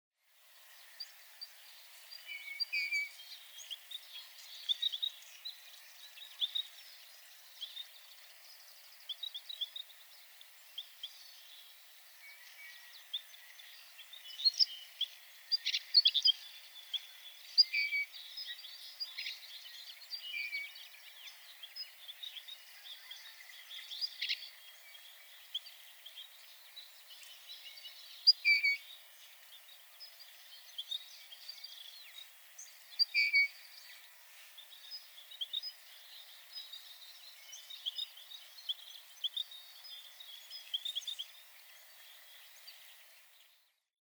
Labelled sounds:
Lawrence's Goldfinch (Spinus lawrencei)
- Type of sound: call
- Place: Bird and Butterfly Garden, Tijuana River Valley Regional Park, San Diego Co, California, United States
- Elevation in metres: 10
- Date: 2012-03-10 11:15